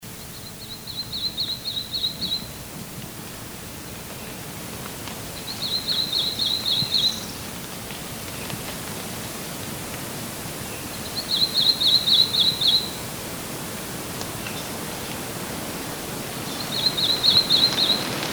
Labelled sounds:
Rufous-crowned Greenlet (Hylophilus poicilotis)
- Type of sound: song
- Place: Piedade, São Paulo state, Brazil
- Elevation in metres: 781